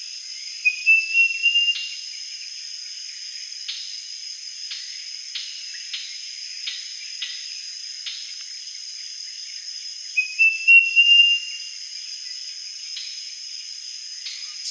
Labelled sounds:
Scaly-breasted Illadopsis (Illadopsis albipectus)
- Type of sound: song